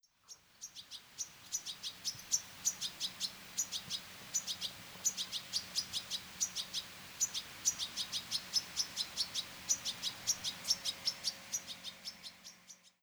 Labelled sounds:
European Goldfinch (Carduelis carduelis)
- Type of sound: begging call
- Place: Foce del Vibrata, TE, Italy
- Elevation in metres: 0
- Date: 2018-09-10 14:00